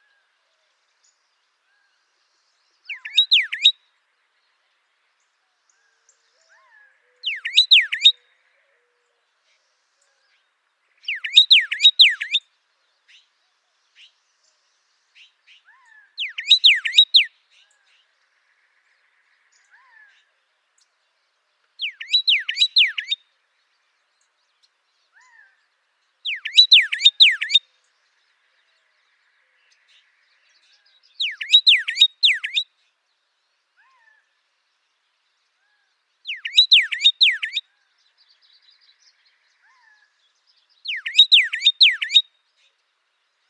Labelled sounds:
Pyrrhuloxia (Cardinalis sinuatus)
- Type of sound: song